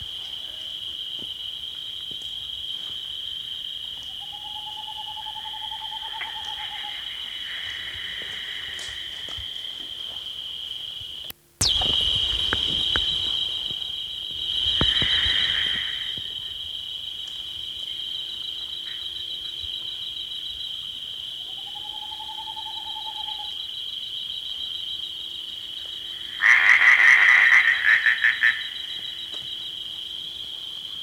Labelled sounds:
'Santa Marta' Screech-Owl (Megascops sp)
- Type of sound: song